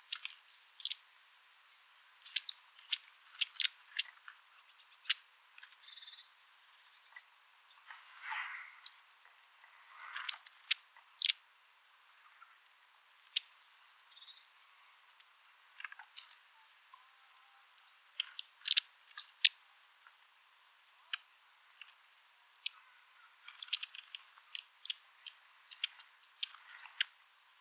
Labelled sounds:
Long-tailed Tit (Aegithalos caudatus)
- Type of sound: call
- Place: Pisa, Provincia di Pisa, Toscana, Italy
- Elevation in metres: 0
- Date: 2014-12-29 10:00